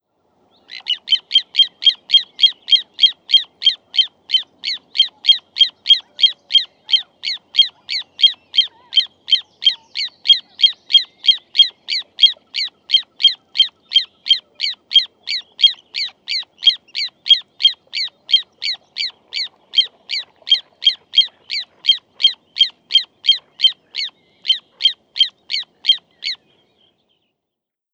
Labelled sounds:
Little Ringed Plover (Charadrius dubius)
- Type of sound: alarm call
- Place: Långviksskatan, Umeå kommun, Västerbottens län, Sweden
- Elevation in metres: 0
- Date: 2021-05-19 19:00